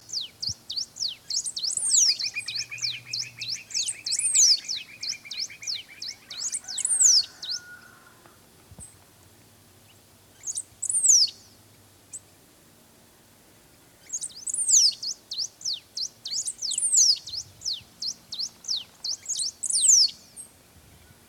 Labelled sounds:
Black-and-rufous Warbling Finch (Poospiza nigrorufa)
- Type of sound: song
- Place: Aparados da Serra, Rio Grande do Sul, Brazil
- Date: 2005-08-06 09:00
- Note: ID certainty 100%. (Archiv. tape 381 side B track 2 seq. A)